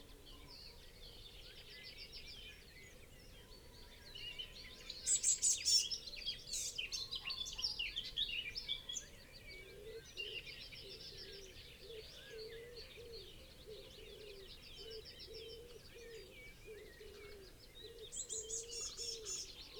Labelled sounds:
Eurasian Blue Tit (Cyanistes caeruleus)
- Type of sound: call